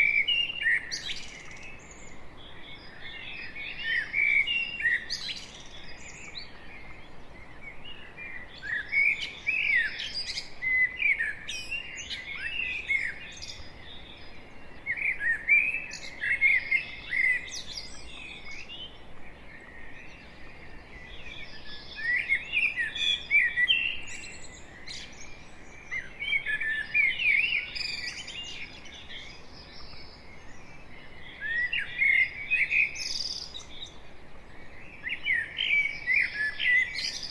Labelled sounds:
Common Blackbird (Turdus merula)
- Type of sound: song